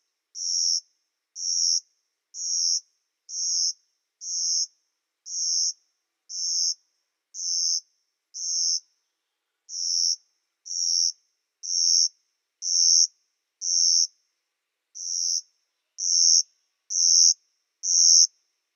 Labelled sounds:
Baikal Bush Warbler (Locustella davidi)
- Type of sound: song